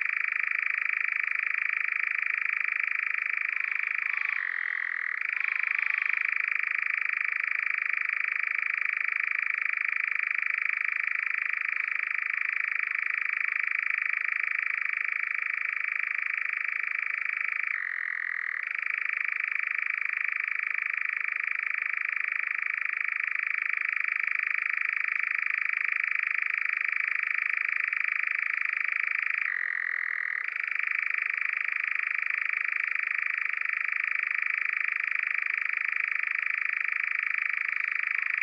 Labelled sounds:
European Nightjar (Caprimulgus europaeus)
- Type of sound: song